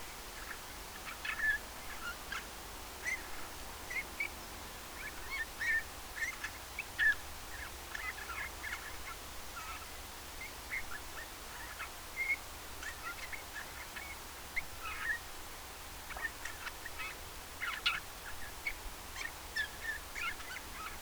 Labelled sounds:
Eurasian Bullfinch (Pyrrhula pyrrhula)